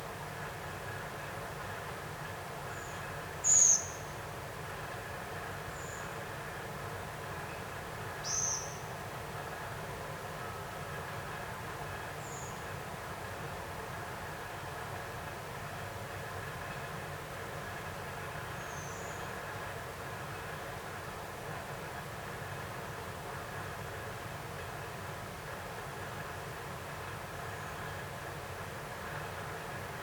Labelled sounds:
Redwing (Turdus iliacus)
- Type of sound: aberrant, nocturnal flight call
- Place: Montpellier, Hérault, Occitanie, France
- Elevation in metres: 40
- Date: 2021-12-26 01:59